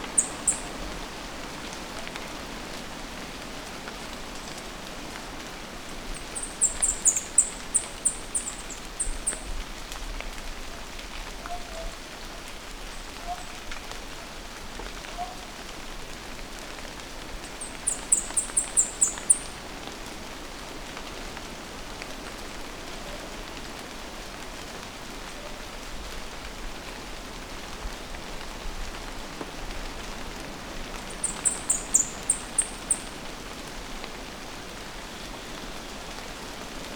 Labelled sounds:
Spectacled Tetraka (Xanthomixis zosterops)
- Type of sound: call